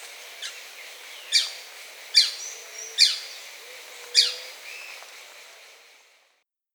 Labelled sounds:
Red-rumped Woodpecker (Veniliornis kirkii)
- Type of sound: call
- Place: Mana Dulce, Cundinamarca, Colombia
- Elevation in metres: 380
- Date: 2020-03-28 08:00